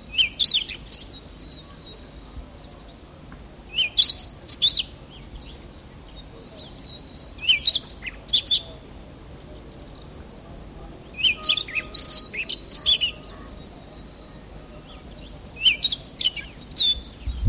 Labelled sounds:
Chinese Rubythroat (Calliope tschebaiewi)
- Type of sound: song